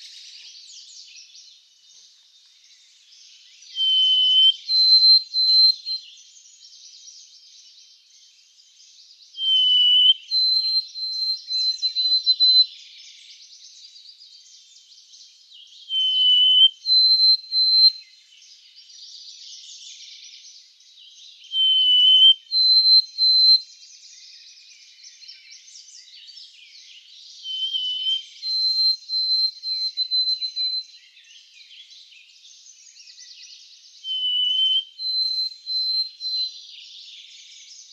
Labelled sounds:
White-throated Sparrow (Zonotrichia albicollis)
- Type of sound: song